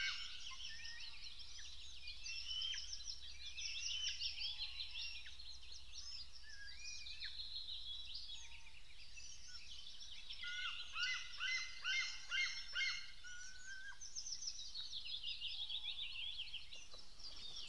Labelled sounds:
White-tailed Eagle (Haliaeetus albicilla)
- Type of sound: begging call